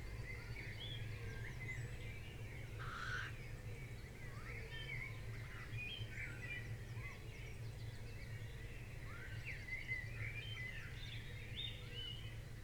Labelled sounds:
Little Owl (Athene noctua)
- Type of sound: call